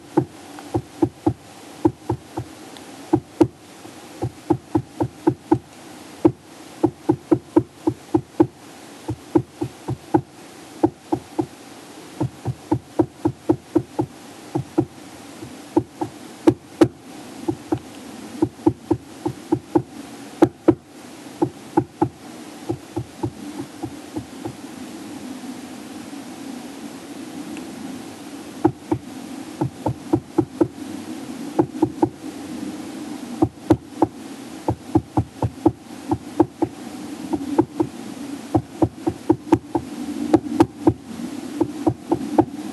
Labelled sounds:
Black Woodpecker (Dryocopus martius)
- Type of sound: drumming
- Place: Augsburg, Bavarian Swabia, Bavaria, Germany
- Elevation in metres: 500
- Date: 2015-11-23 14:00
- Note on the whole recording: part 2 of 7 - 1hour "working with territoral calls[part 4+6] - alarm calls - and flight call[part 7]"----here: 'working'> part1- XC292491 - part2- XC292492 - part3- XC292493 - part4- XC292495 - part5- XC292494 - part6- XC292496 - part7- XC292498 in mixed forest -- sound was trapped